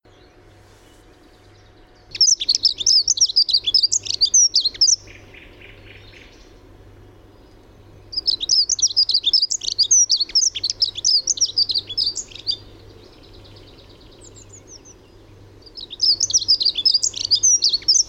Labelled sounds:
Dunnock (Prunella modularis)
- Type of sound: song
- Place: Munkahusviken, Karlshamn, Karlshamn Municipality, Blekinge län, Sweden
- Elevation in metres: 0
- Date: 2021-06-07 05:40